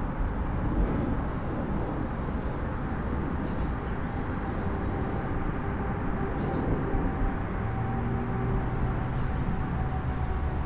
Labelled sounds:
Anaxipha exigua
- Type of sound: calling song